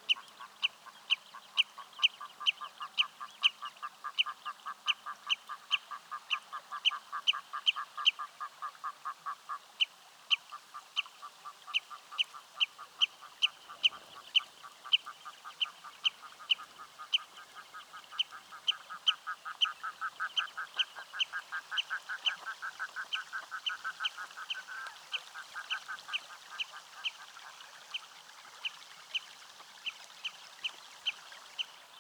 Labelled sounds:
Red-throated Loon (Gavia stellata)